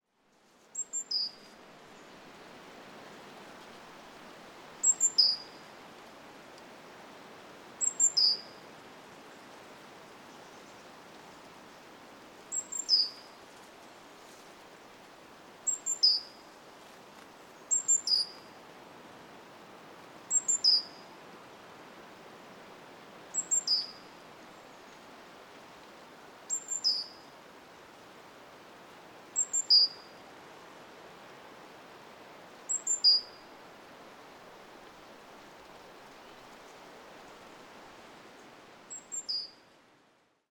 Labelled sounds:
Great Tit (Parus major)
- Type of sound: call
- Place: The Red Lion (near Dunkirk), Kent, England, United Kingdom
- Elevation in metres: 110
- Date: 2023-02-25 13:00